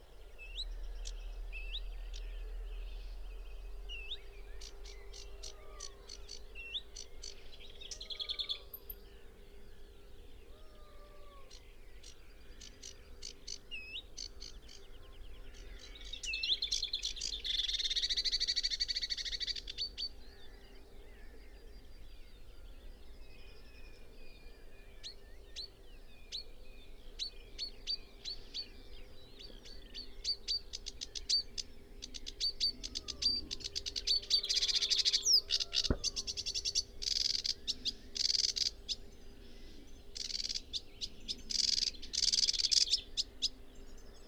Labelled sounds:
Sedge Warbler (Acrocephalus schoenobaenus)
- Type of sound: song